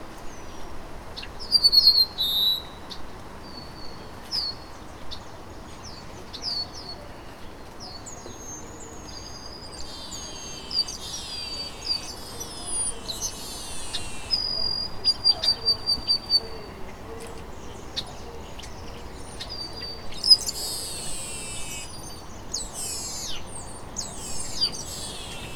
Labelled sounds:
Chestnut-capped Blackbird (Chrysomus ruficapillus)
- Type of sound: call, song
- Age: adult
- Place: Bosque de los Constituyentes, Rosario, Argentina
- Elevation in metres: 20
- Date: 2023-10-13 10:09
- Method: in the hand
- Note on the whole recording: Varios individuos vocalizando en los bordes de la laguna del Bosque de los Constituyentes. Several individuals singing and calling on the edges of the Bosque Constituyentes lagoon